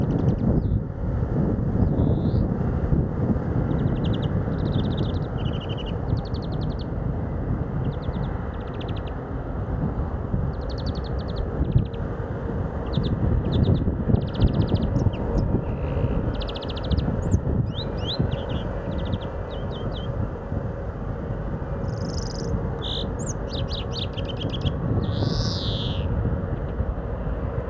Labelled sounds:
European Greenfinch (Chloris chloris)
- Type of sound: song
- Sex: male
- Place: Davydiv, Pustomytivs'kyi district, L'vivs'ka oblast, Ukraine
- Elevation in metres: 320
- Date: 2021-04-02 14:00